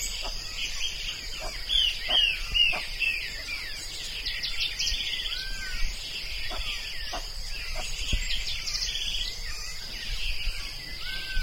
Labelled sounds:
Muscovy Duck (Cairina moschata)
- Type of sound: alarm call